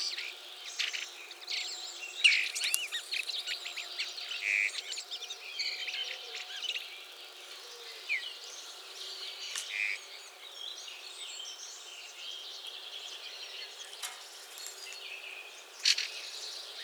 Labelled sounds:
Fieldfare (Turdus pilaris)